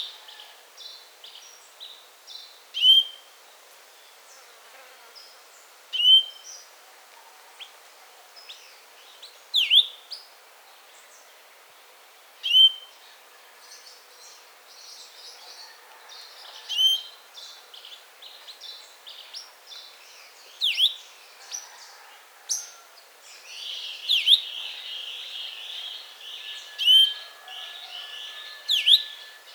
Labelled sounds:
Thick-billed Euphonia (Euphonia laniirostris)
- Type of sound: call